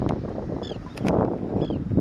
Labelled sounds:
Small Pratincole (Glareola lactea)
- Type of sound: alarm call, call
- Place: Durgapur Barrage Birding Hotspot, Durgapur, West Bengal, India
- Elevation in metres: 60
- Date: 2014-05-04 8:36